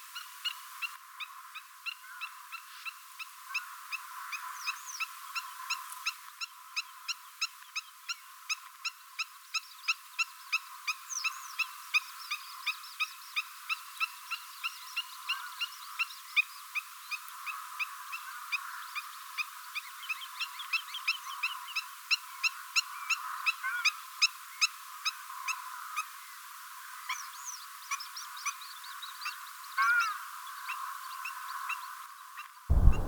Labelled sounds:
Black-winged Stilt (Himantopus himantopus)
- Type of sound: alarm call